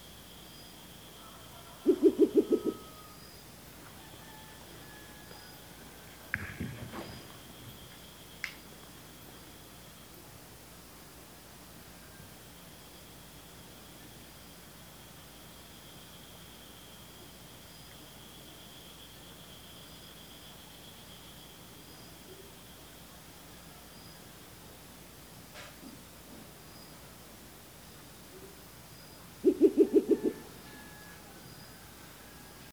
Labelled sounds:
Spectacled Owl (Pulsatrix perspicillata)
- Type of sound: song